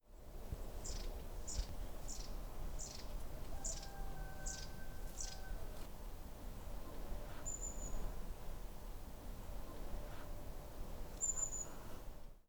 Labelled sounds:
Long-tailed Tit (Aegithalos caudatus)
- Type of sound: alarm call
- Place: Sorico (near Dascio), Provincia di Como, Lombardia, Italy
- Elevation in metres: 260
- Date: 2016-01-22 12:30